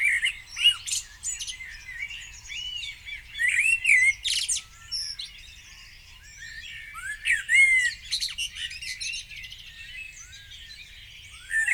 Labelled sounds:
Common Blackbird (Turdus merula)
- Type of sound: song